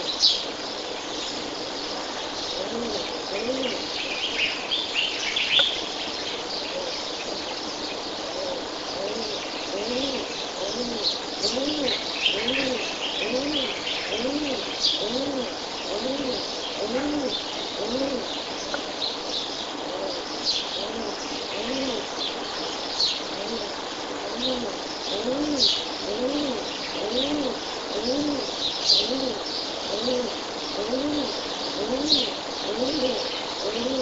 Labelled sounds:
Rock Dove (Columba livia)
- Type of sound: call